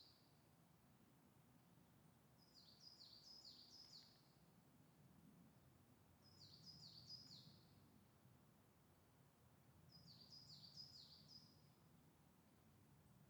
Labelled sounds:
Coal Tit (Periparus ater)
- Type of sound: song